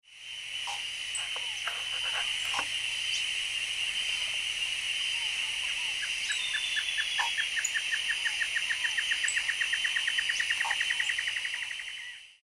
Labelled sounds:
Greater Ani (Crotophaga major)
- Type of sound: call
- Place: Bom Jesus de Goiás, Bom Jesus de Goiás, Goiás, Brazil
- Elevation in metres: 400
- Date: 2014-11-03 09:00